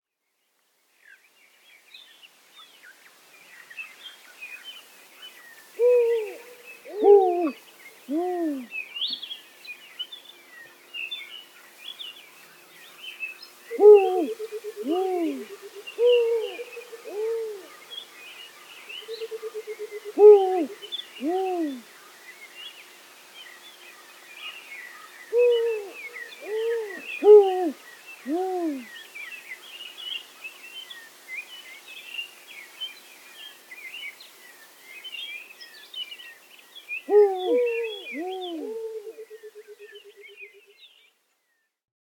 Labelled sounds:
Spotted Eagle-Owl (Bubo africanus)
- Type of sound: call
- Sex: female, male
- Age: adult
- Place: Ditsobotla Local Municipality (near Dupperspos), Southern DC, North West, South Africa
- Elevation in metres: 1400
- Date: 2021-10-23 04:30
- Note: Calling to each other while perched on roadside signboard